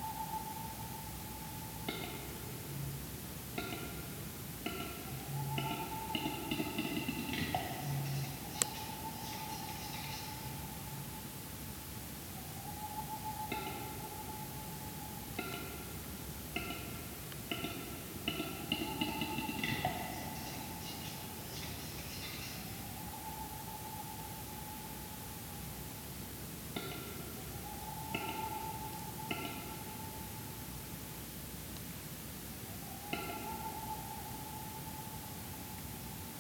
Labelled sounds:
Western Capercaillie (Tetrao urogallus)
- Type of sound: song